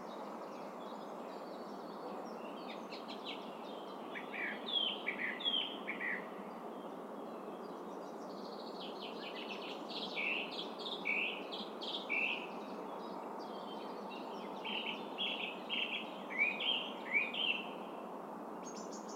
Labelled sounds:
Song Thrush (Turdus philomelos)
- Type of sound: song